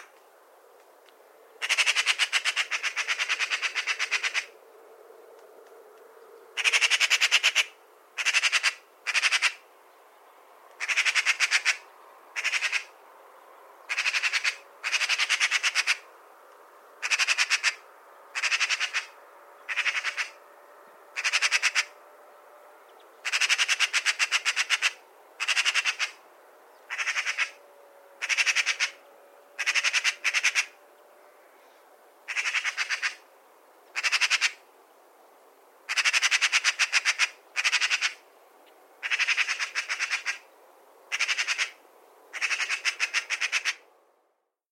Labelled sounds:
Eurasian Magpie (Pica pica)
- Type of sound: call